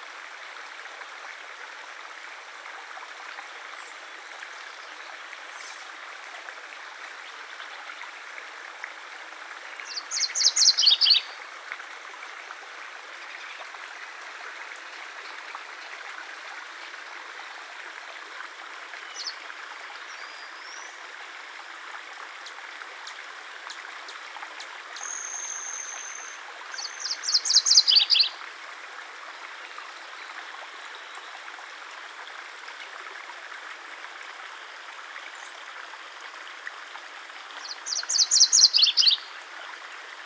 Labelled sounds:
MacGillivray's Warbler (Geothlypis tolmiei)
- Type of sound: song